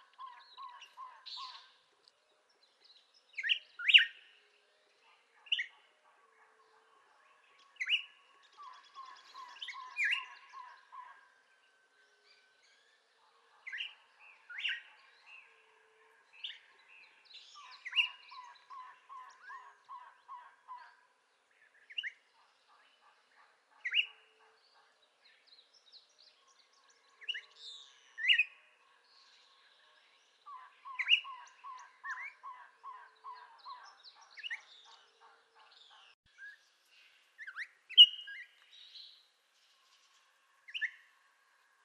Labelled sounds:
Yellow Grosbeak (Pheucticus chrysopeplus)